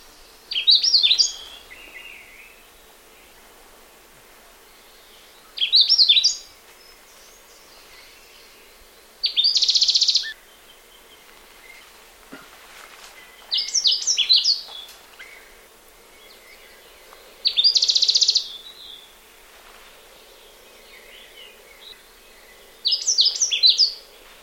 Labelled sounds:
Martens's Warbler (Phylloscopus omeiensis)
- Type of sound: song
- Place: Foping Nature Reserve, Qinling Mountains, Shaanxi, China
- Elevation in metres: 1600
- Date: 2015-05-26 15:30